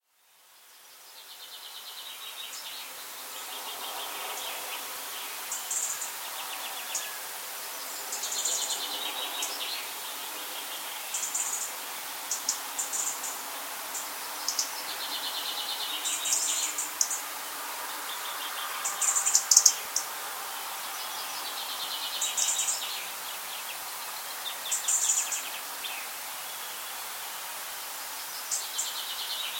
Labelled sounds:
European Robin (Erithacus rubecula)
- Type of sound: call
- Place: Vence, France
- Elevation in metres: 750
- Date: 2009-07-21 07:05